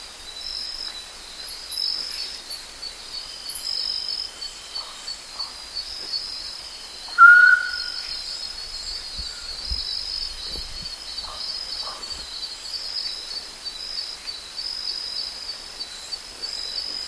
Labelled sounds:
Sulawesi Scops Owl (Otus manadensis)
- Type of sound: song